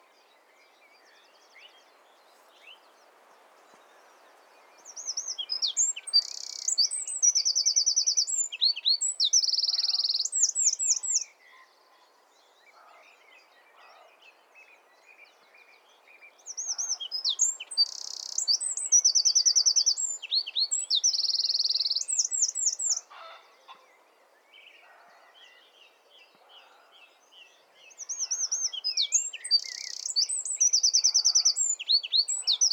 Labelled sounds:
Eurasian Wren (Troglodytes troglodytes)
- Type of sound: song
- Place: Kelling Heath, Norfolk, United Kingdom
- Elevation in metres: 30
- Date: 2016-04-23 06:00
- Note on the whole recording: Recording not modified. Middle of bush. Overcast with a hint of rain